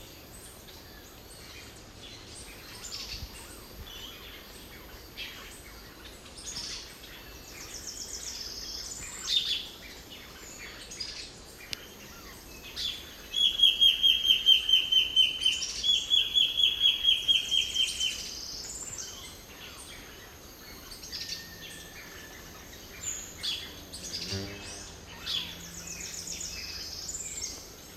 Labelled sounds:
Zeledon's Antbird (Percnostola zeledoni)